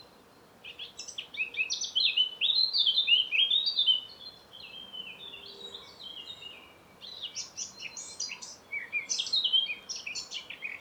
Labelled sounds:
Eurasian Blackcap (Sylvia atricapilla)